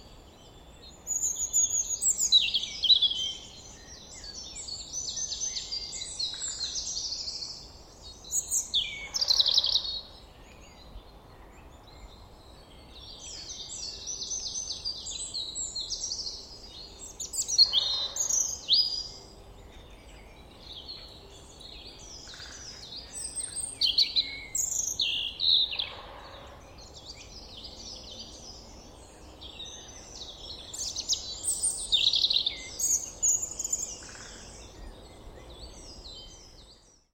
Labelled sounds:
European Robin (Erithacus rubecula)
- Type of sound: song